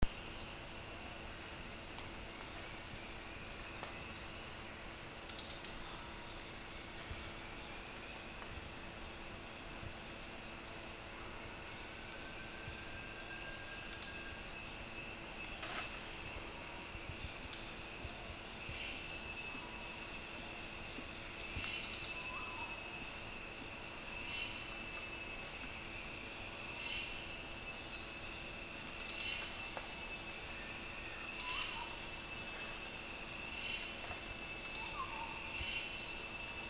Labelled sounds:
Little Slaty Flycatcher (Ficedula basilanica)
- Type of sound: song
- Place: Mindanao; Zamboanga, Cabo Negro, Philippines
- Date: 2009-12-10
- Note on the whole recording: Previously published on AVoCet as AV8068. Certainty: slightly less than 100%. ID determined by: not seen singing. GPS: rough estimate; Cabo Negro not found